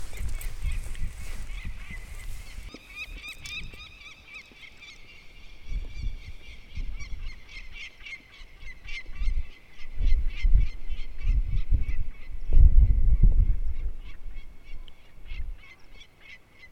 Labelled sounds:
Peregrine Falcon (Falco peregrinus)
- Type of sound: alarm call
- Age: adult
- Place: Rùm, Highland Council, Scotland, United Kingdom
- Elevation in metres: 220
- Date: 2021-06-27 13:54